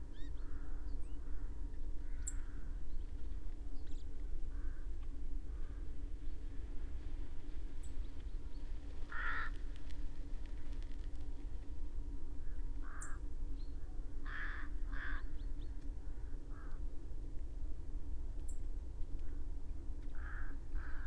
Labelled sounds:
Rook (Corvus frugilegus)
- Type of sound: call, flight call
- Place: Ryedale District (near Helperthorpe), North Yorkshire, England, United Kingdom
- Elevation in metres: 90
- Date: 2016-11-23 07:35
- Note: Rook call ... not filtered ... parabolic ... background noise